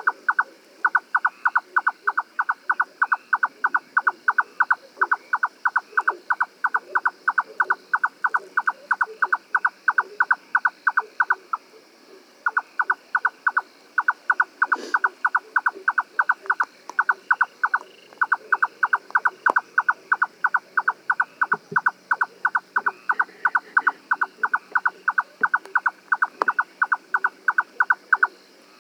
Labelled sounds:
Red-necked Nightjar (Caprimulgus ruficollis)
- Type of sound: song